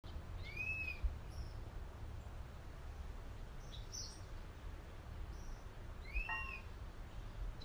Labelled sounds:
Dusky-capped Flycatcher (Myiarchus tuberculifer)
- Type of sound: call
- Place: University of Georgia, Costa Rica
- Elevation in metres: 1100
- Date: 2017-09-07 07:30